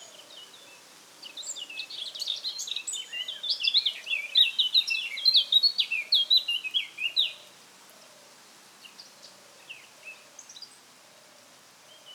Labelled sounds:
Eurasian Blackcap (Sylvia atricapilla)
- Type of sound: song